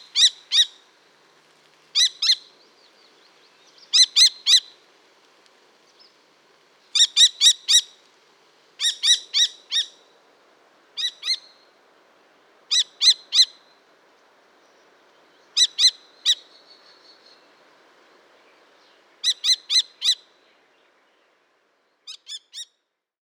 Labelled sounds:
Common Kestrel (Falco tinnunculus)
- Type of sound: alarm call